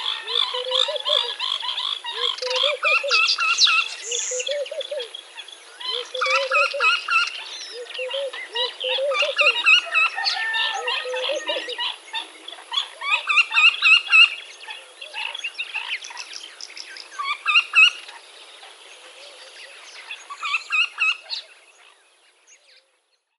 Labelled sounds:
Red-throated Wryneck (Jynx ruficollis)